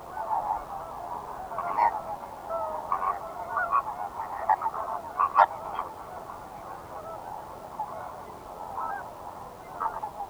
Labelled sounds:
Greater Flamingo (Phoenicopterus roseus)
- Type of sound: call